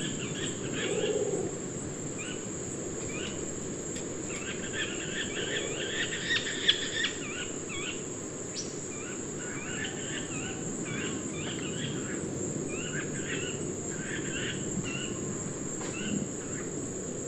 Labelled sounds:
Chattering Kingfisher (Todiramphus tutus)
- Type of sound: call